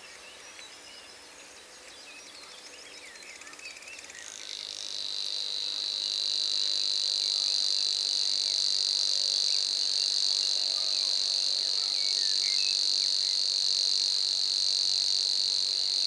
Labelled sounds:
Savi's Warbler (Locustella luscinioides)